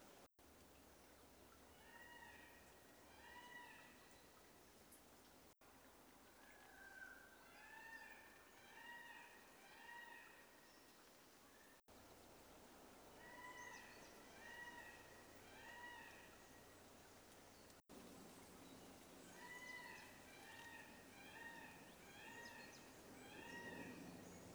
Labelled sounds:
Indian Peafowl (Pavo cristatus)